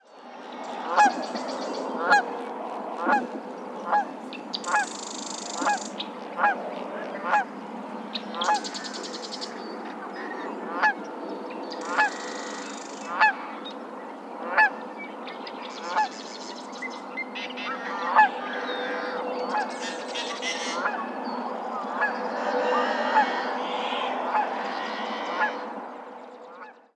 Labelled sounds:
Canada Goose (Branta canadensis)
- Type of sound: call
- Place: San Luis National Wildlife Refuge, Stevinson, Merced County, California, United States
- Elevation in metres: 20
- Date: 2016-05-02 8:39